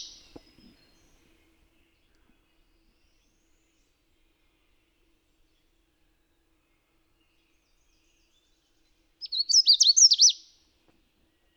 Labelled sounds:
Canada Warbler (Cardellina canadensis)
- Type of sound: song